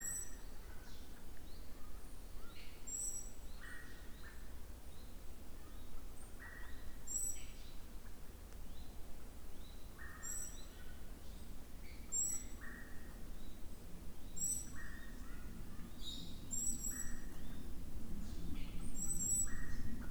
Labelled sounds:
Chestnut-backed Tanager (Stilpnia preciosa)
- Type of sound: song
- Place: Sao Francisco de Paula National Forest, Brazil
- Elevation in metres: 900
- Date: 2015-04-24 07:00
- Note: Habitat: Araucaria Forest. 3 Individuals on the canopy (22m high)